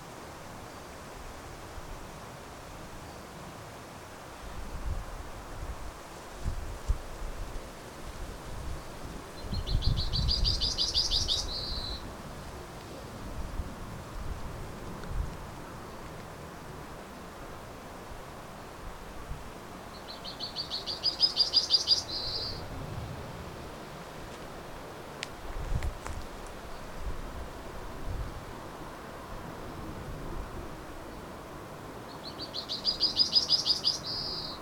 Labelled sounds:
Yellowhammer (Emberiza citrinella)